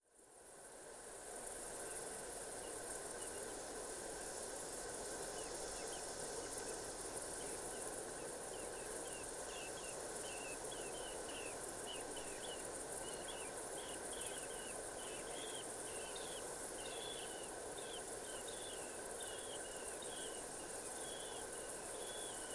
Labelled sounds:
Dunlin (Calidris alpina)
- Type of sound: nocturnal flight call
- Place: Landsort, Nynäshamn Municipality, Stockholms län, Sweden
- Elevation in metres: 10
- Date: 2021-09-14 22:00
- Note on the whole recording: Flock migrating at night